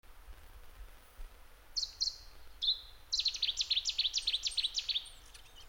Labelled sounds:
Cetti's Warbler (Cettia cetti)
- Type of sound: song
- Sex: male
- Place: río jándula, sierra de andújar, jaén, andalucía, Spain
- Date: 2017-03-17